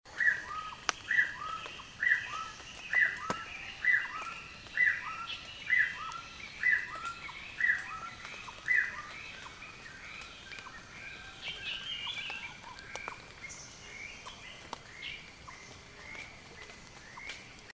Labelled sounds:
Taiwan Partridge (Arborophila crudigularis)
- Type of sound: call
- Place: Huben, Taiwan
- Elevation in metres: 270
- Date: 2009-04-27 07:30